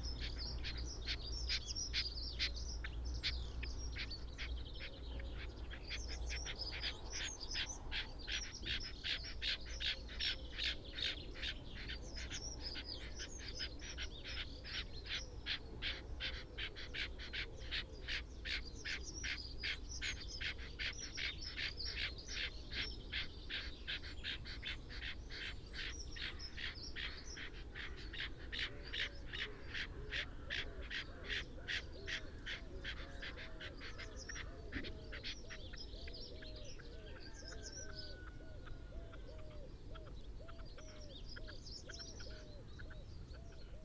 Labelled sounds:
Red-legged Partridge (Alectoris rufa)
- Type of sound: call